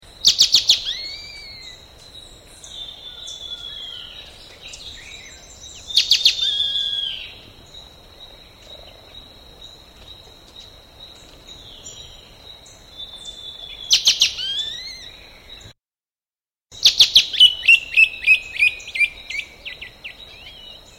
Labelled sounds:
Elegant Woodcreeper (Xiphorhynchus elegans)
- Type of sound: call
- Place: Serranía Pilón, Pilón Lajas Biosphere Reserve, Beni, Bolivia
- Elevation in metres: 350
- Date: 1997-06-12 8:21
- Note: At 930 m